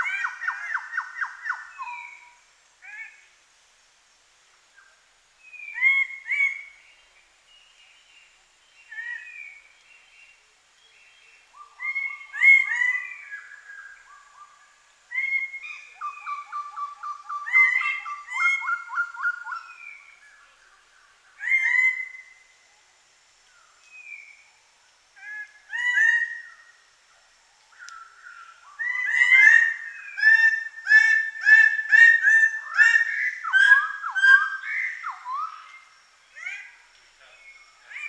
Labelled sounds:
Raggiana Bird-of-paradise (Paradisaea raggiana)
- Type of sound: call